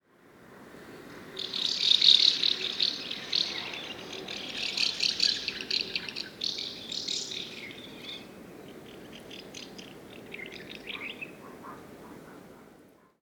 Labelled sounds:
Common House Martin (Delichon urbicum)
- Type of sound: call
- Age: adult, juvenile
- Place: Luz de Tavira (near Luz (Luz de Tavira)), Tavira, Faro, Portugal
- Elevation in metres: 40
- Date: 2023-02-21 05:59